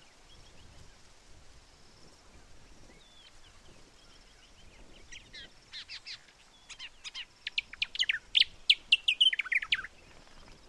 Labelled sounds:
Moustached Grass Warbler (Melocichla mentalis)
- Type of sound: song